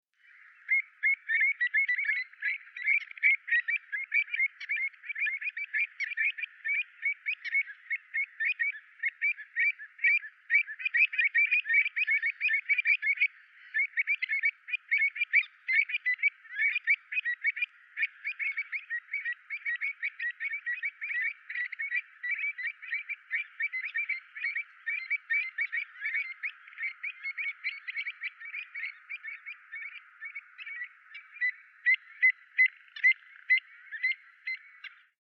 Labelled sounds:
Pied Avocet (Recurvirostra avosetta)
- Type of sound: call
- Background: (Achtergrond: Kokmeeuw)
- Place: Smientenplas, Kallo, Oost-Vlaanderen, Belgium
- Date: 2007-04-08 09:20